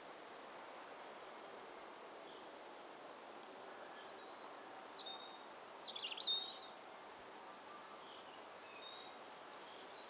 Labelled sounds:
Common Chaffinch (Fringilla coelebs)
- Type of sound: song